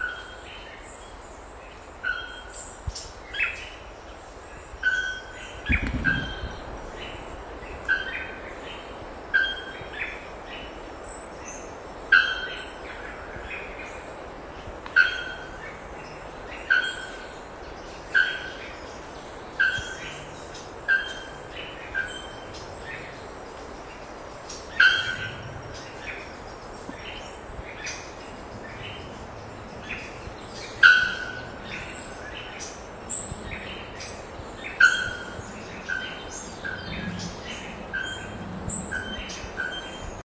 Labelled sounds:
Black-goggled Tanager (Trichothraupis melanops)
- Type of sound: call